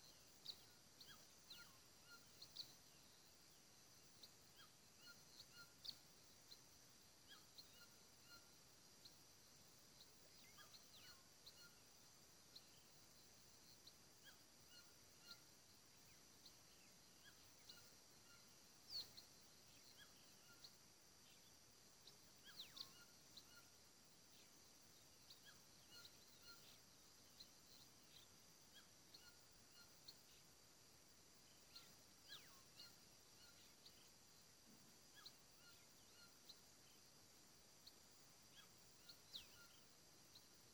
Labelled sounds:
White-throated Toucan (Ramphastos tucanus)
- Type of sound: song